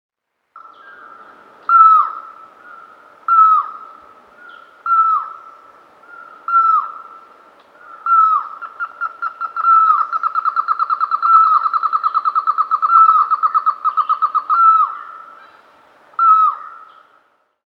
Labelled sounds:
Red-vented Barbet (Psilopogon lagrandieri)
- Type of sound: song
- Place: Cat Tien National Park, Cochinchina, Vietnam
- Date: 2003-02-28
- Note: duetting